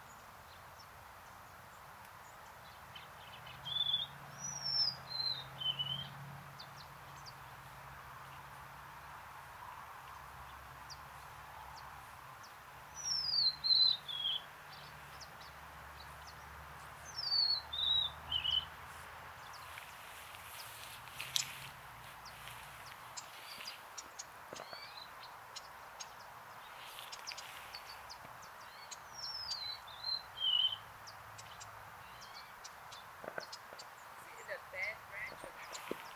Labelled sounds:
Golden-crowned Sparrow (Zonotrichia atricapilla)
- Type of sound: song